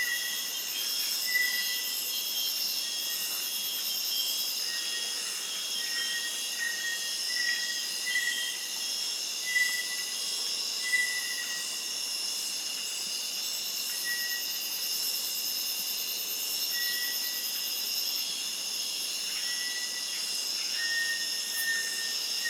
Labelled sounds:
Bartlett's Tinamou (Crypturellus bartletti)
- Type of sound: song